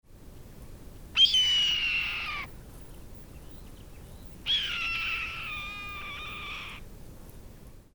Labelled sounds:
Red-tailed Hawk (Buteo jamaicensis)
- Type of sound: call
- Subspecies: calurus
- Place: Franklin Co., WA, United States
- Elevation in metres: 112
- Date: 2009-05-23 9:12